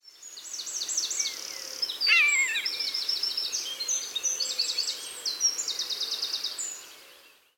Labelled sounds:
Common Buzzard (Buteo buteo)
- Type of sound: alarm call
- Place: Vourey (Isere), France
- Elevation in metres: 190
- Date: 2006-05-24 11:00